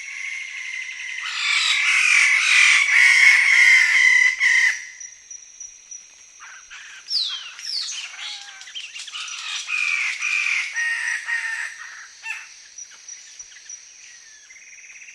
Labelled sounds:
Standardwing (Semioptera wallacii)